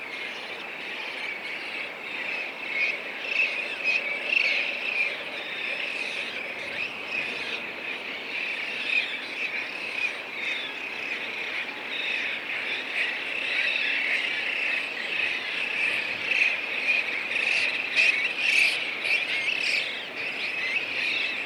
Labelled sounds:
Cassin's Auklet (Ptychoramphus aleuticus)
- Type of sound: song